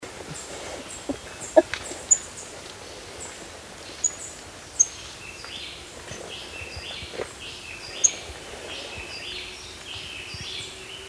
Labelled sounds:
Black-chinned Mountain Tanager (Anisognathus notabilis)
- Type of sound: call
- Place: Pichincha: Jane Lyon's land SE Mindo, Ecuador
- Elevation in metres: 2040
- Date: 2004-10-31 08:00
- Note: Edge of humid montane forest